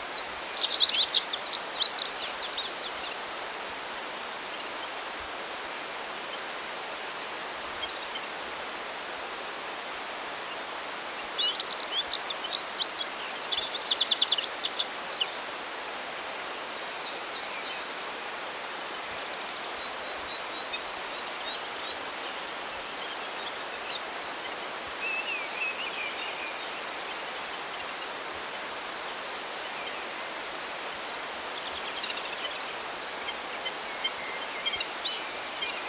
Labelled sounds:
Citril Finch (Carduelis citrinella)